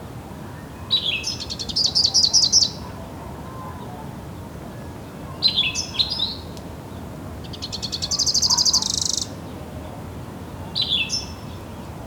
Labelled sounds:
Rufous-capped Warbler (Basileuterus rufifrons)
- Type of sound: song
- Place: Parque Estatal Cerro Punhuato, Mexico
- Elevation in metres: 2200
- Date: 2012-06-02 12:00